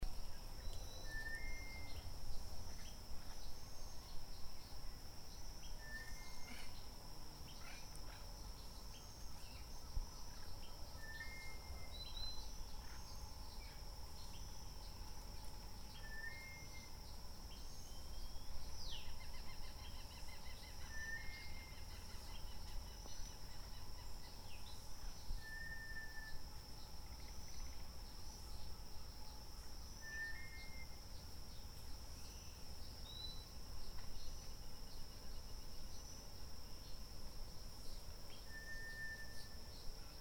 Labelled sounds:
Sunbittern (Eurypyga helias)
- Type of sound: song
- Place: La Candelaria, vereda El Guira (Tauramena, Casanare), Colombia
- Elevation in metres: 190
- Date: 2015-05-05 07:25
- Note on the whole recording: ¿Crypturellus? ¿Bird on the ground? in a riparian forest. The recording was not modified